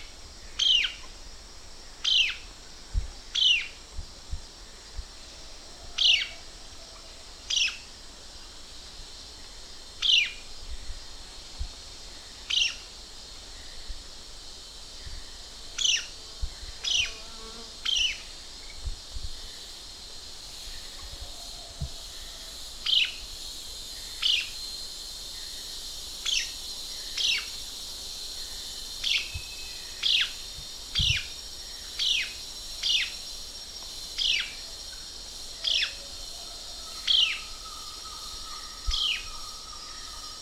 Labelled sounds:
Black-capped Foliage-gleaner (Philydor atricapillus)
- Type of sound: call